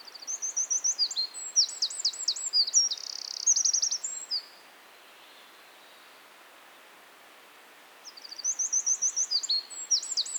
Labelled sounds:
Eurasian Wren (Troglodytes troglodytes)
- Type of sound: song